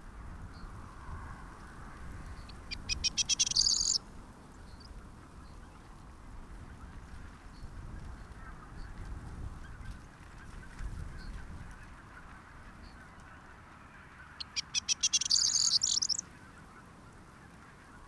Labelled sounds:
Corn Bunting (Emberiza calandra)